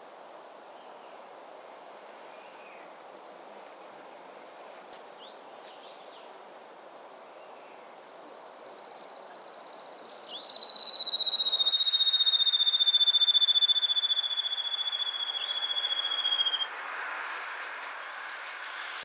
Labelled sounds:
Yellow-bellied Bush Warbler (Horornis acanthizoides)
- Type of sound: song